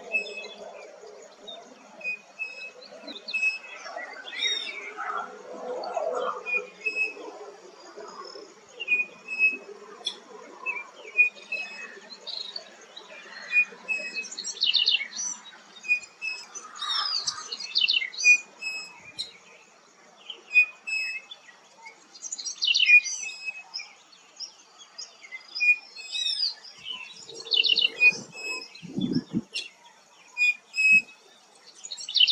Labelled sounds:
Striped Cuckoo (Tapera naevia)